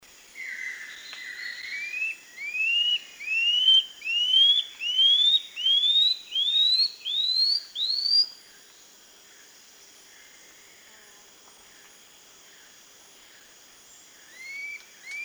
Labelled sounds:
Common Scale-backed Antbird (Willisornis poecilinotus)
- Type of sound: song
- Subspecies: duidae
- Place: São Gabriel da Cachoeira, Amazonas, Brazil
- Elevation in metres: 70
- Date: 1998-12-17 08:09
- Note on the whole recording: Right bank of rio Negro. Igapó forest